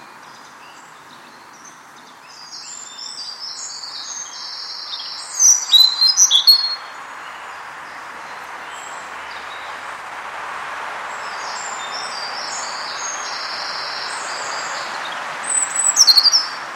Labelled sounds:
European Robin (Erithacus rubecula)
- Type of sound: song